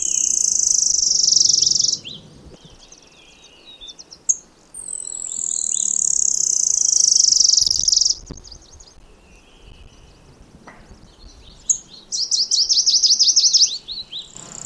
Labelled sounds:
Buff-barred Warbler (Phylloscopus pulcher)